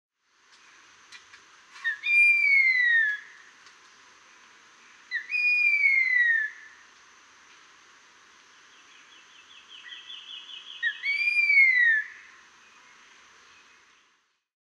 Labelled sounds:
Cinnamon Attila (Attila cinnamomeus)
- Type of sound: call
- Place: Chocopot, Paramaribo outskirts, Suriname
- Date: 2014-03-08 10:30